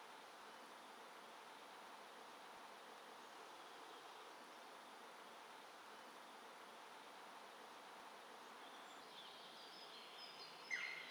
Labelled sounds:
Black Woodpecker (Dryocopus martius)
- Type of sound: song